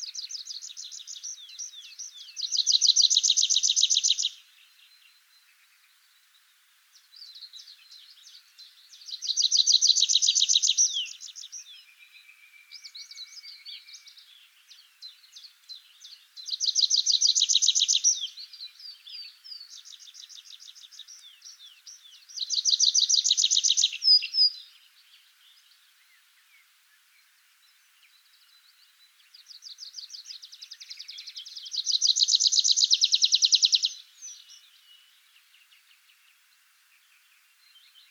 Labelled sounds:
Tree Pipit (Anthus trivialis)
- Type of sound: song